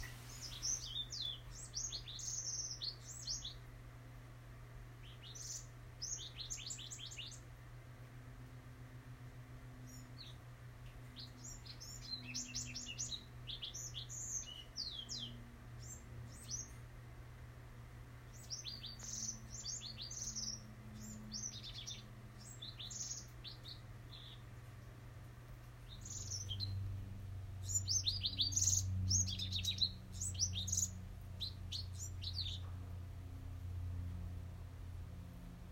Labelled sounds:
Bewick's Wren (Thryomanes bewickii)
- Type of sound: song
- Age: juvenile
- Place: Wedgwood, Seattle, King County, Washington, United States
- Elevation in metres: 100
- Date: 2018-08-30 07:00
- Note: The bird was sitting immediately outside my bedroom window. Recorded with iPhone Voice Memos and converted to mp3. No modification to the recording